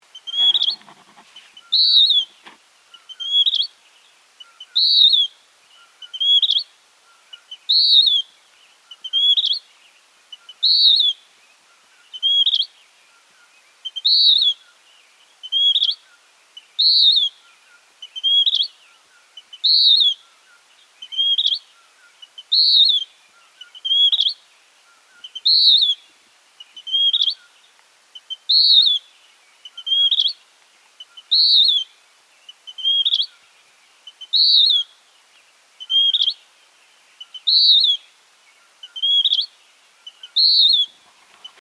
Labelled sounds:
Western Wood Pewee (Contopus sordidulus)
- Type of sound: dawn song, song
- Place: Markleeville, Alpine County, California, United States
- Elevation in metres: 1900
- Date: 2018-06-18 05:00
- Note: In fairly sparse, recently logged, limber pine forest, about 20ft away